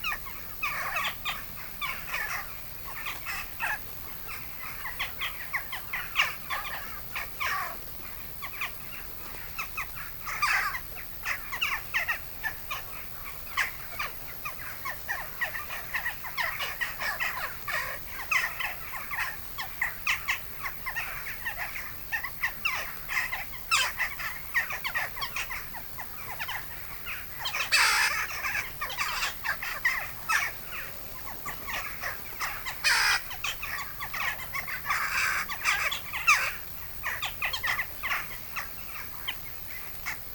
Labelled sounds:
Western Jackdaw (Coloeus monedula)